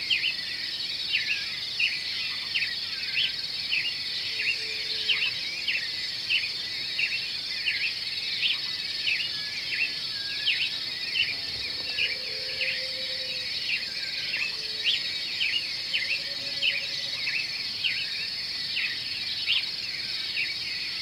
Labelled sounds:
Tooth-billed Tanager (Piranga lutea)
- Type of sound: song